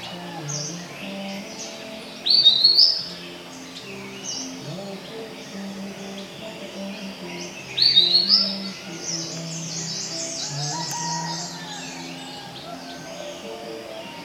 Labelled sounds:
Grey-headed Canary-flycatcher (Culicicapa ceylonensis)
- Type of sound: song